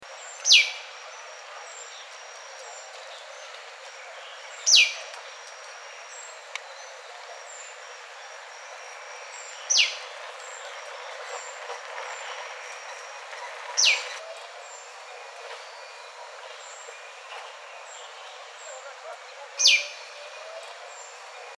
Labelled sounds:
White-browed Laughingthrush (Pterorhinus sannio)
- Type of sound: call
- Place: Yu Jia Village nr Nan Jiao, Sichuan (not far from Chengdu), China
- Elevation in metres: 1000
- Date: 2012-06-06 15:00
- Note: Altitude is a guess. In a village